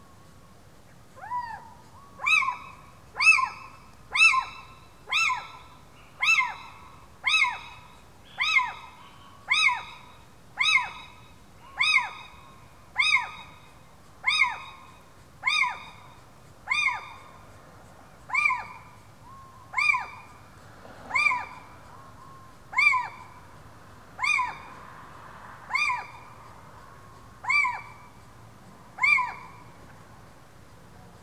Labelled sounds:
Little Owl (Athene noctua)
- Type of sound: call
- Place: Arrondissement de la Rochelle (near Saint-Xandre), Charente-Maritime, Nouvelle-Aquitaine, France
- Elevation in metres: 20
- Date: 2024-02-28 22:52